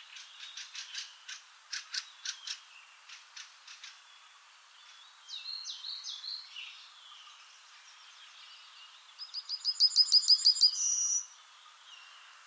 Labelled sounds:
Yellowhammer (Emberiza citrinella)
- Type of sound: song